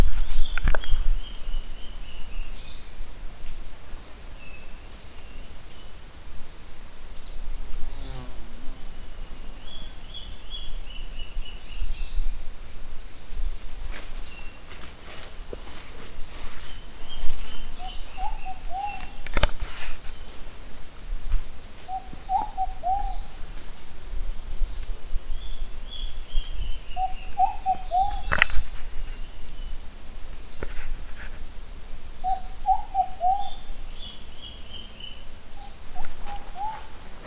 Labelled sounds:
Brown-billed Scythebill (Campylorhamphus pusillus)
- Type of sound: song
- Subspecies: borealis
- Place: El Copal Reserve, Costa Rica
- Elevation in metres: 1000
- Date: 2020-03-11 09:30